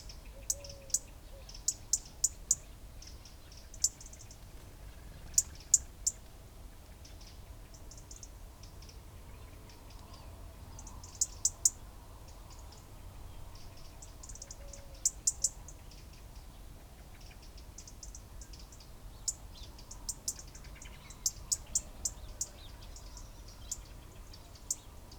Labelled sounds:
European Robin (Erithacus rubecula)
- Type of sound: call